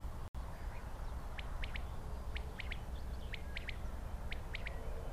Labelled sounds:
Common Quail (Coturnix coturnix)
- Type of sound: song
- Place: Dahme-Heideseen (near Heidesee), Brandenburg, Germany
- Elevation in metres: 40
- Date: 2014-06-26 05:30